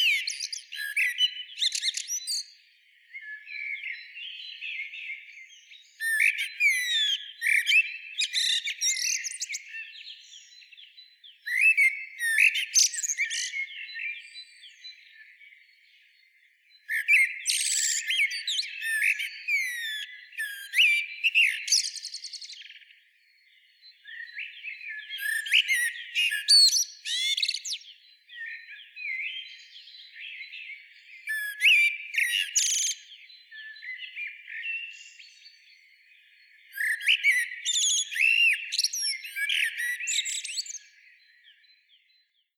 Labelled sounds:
Common Blackbird (Turdus merula)
- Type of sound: song